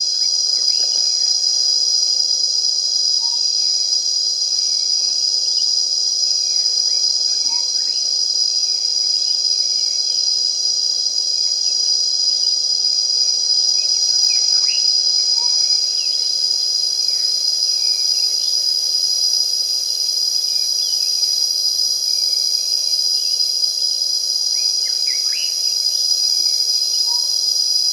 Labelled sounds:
Black-fronted Bushshrike (Chlorophoneus nigrifrons)
- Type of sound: call
- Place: Mariepskop, South Africa
- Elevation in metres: 900
- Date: 2020-12-14 09:30
- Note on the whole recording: Cicadas shrill loudly in the foreground